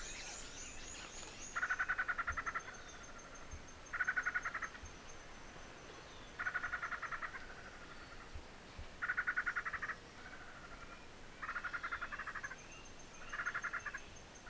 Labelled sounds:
Sooretama Slaty Antshrike (Thamnophilus ambiguus)
- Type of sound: song